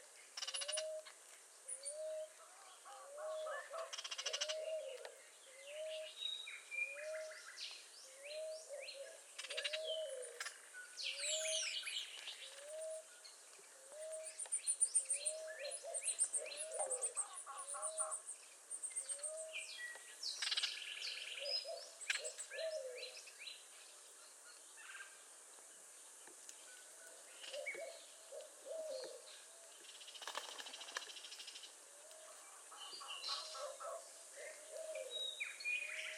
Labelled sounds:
Streak-backed Oriole (Icterus pustulatus)